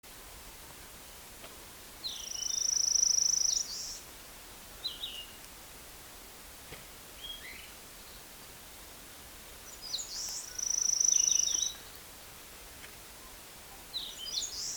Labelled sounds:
Pale-legged Leaf Warbler (Phylloscopus tenellipes)
- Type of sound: song
- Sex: male
- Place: Khasanskiy rayon, Primorskiy kray, Russian Federation
- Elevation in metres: 130
- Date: 2015-05-10 07:30